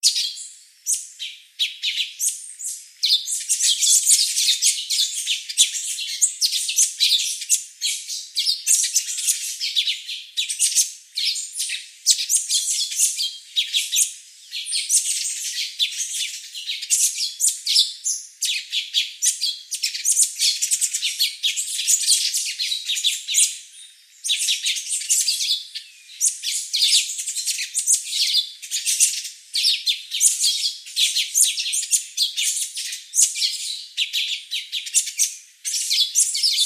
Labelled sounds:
Lemon-rumped Tanager (Ramphocelus icteronotus)
- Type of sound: call, song
- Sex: female, male
- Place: Mindo, Pichincha, Ecuador
- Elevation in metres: 1200
- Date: 2015-02-04 09:30